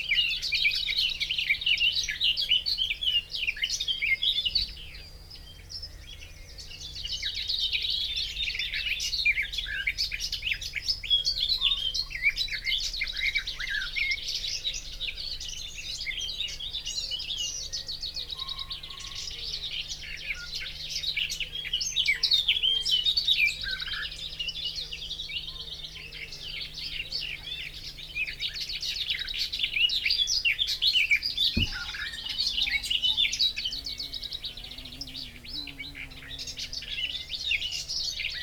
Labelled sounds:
Garden Warbler (Sylvia borin)
- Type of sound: song